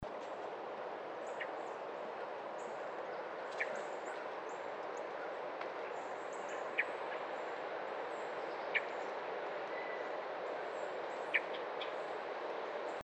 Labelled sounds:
Hermit Thrush (Catharus guttatus)
- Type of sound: call
- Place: Oxford, Lafayette County, Mississippi, United States
- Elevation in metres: 90
- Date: 2015-12-27 11:00
- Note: Natural sound. Bird was moving around in privet approx 5m from microphone. Calls apparently directed at me. Along the forest edge. State waterfowl refuge along the margins of USACE flood control reservoir. Strip along the lake margins ~1km wide of moist soil grassland with mix of forbs, native warm season grasses (Andropogon, Schyzachyrium, Eragrostis, Aristida, etc.), and some sparse woody vegetation (Cephalanthus, Quercus saplings, etc.) bounded by oak hickory forest and, in places, pine plantation. Three or four shallow waterfowl impoundments partially flooded in the winter. Adobe Audition. Butterworth band-pass filter, cutoff 500 hz/5000hz, order 3 Fostex FR-2 digital recorder with Sennheiser microphone and Telinga pro 22" parabolic reflector